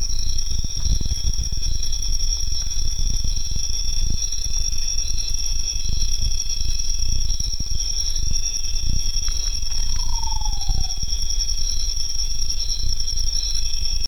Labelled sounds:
Choco Screech Owl (Megascops centralis)
- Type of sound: song